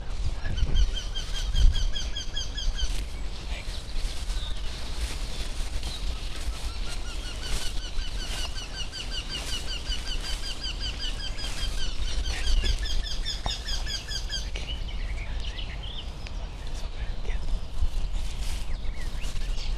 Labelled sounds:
Eurasian Wryneck (Jynx torquilla)
- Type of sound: song
- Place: Verkių seniūnija (near Vilnius), Vilniaus miesto savivaldybė, Vilnius County, Lithuania
- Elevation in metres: 110
- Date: 2014-05-25 15:30
- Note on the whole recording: Low pass filter at 7056 Hz. There were two individuals, separated by at least 30 m possibly, a couple I think, not sure if it is possible to listen to both in this recording. Possibly same couple that some time before had seen exploring a cavity in an apple tree, which made the couple of Ficedula hypoleuca there very very nervous. Sunny day